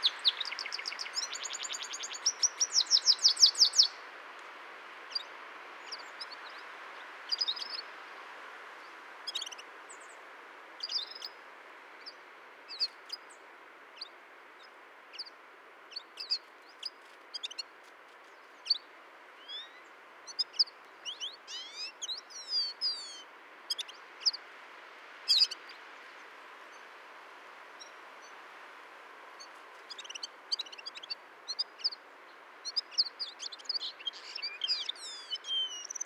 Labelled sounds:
Atlantic Canary (Serinus canaria)
- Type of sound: song